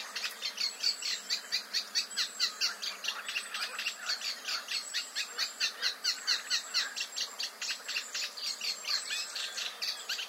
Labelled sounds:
Eurasian Reed Warbler (Acrocephalus scirpaceus)
- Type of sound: song